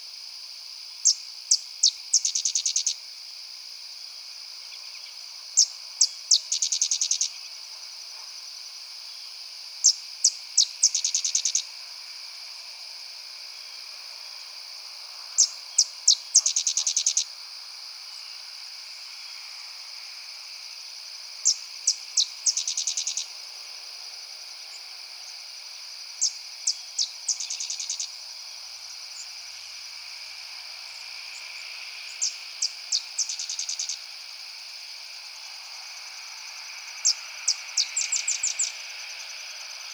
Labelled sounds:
Sedge Wren (Cistothorus stellaris)
- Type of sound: song